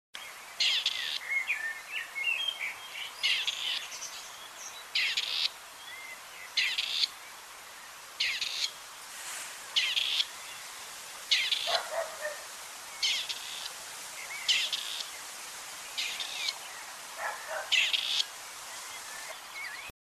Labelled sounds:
Grey Partridge (Perdix perdix)
- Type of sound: call
- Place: Hannover, Germany
- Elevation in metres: 55
- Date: 2009-06-17 11:16